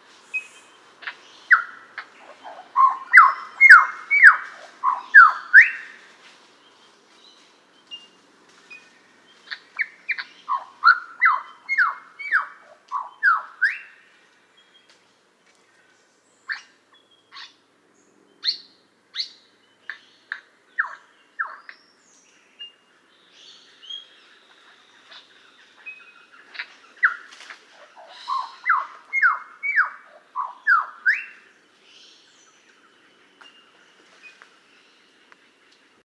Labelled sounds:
Albert's Lyrebird (Menura alberti)
- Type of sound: song